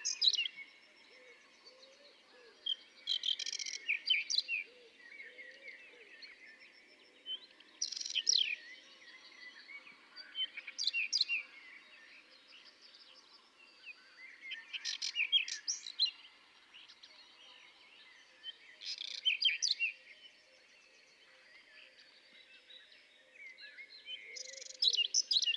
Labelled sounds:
Northern Wheatear (Oenanthe oenanthe)
- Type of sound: song